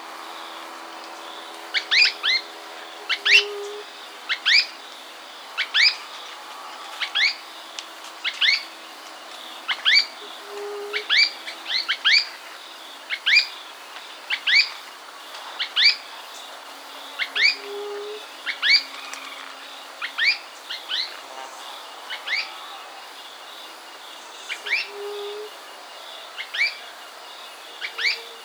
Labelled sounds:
Azara's Spinetail (Synallaxis azarae)
- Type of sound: song